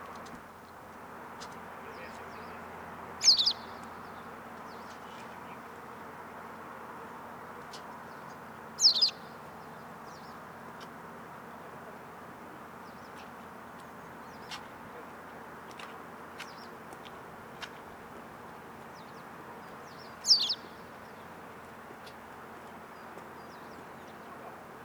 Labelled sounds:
White Wagtail (Motacilla alba)
- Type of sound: call